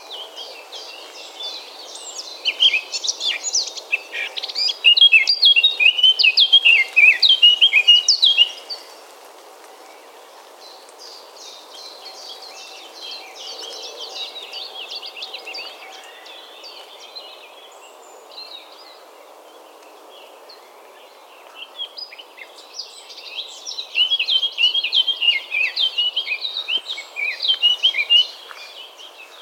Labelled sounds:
Eurasian Blackcap (Sylvia atricapilla)
- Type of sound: song